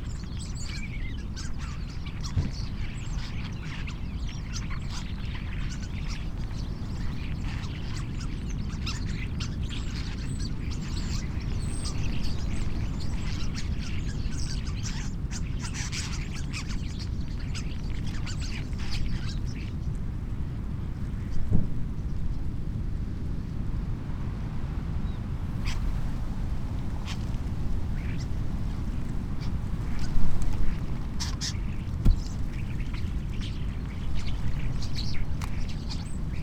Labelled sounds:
Common Starling (Sturnus vulgaris)